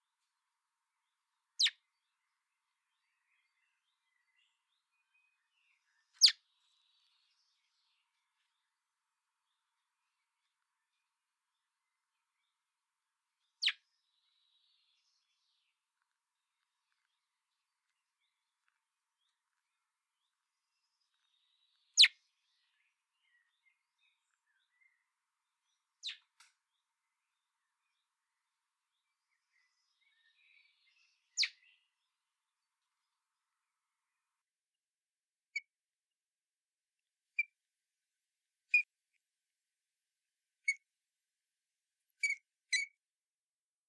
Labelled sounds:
Common Blackbird (Turdus merula)